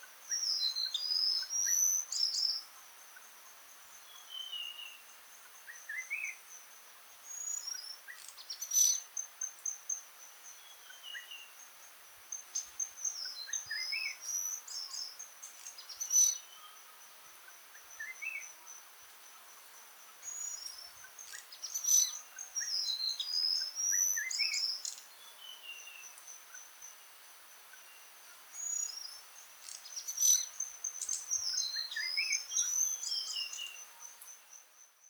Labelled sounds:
White-gorgeted Flycatcher (Anthipes monileger)
- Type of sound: song